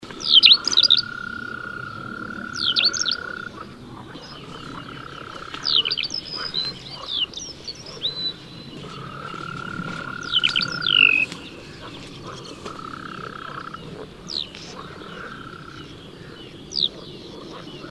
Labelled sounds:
Eurasian Skylark (Alauda arvensis)
- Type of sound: call, song
- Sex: male
- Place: Daszewice, Wielkopolskie Voivodeship, Poland
- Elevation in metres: 80
- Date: 2013-06-09 18:00
- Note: Bird singing from ground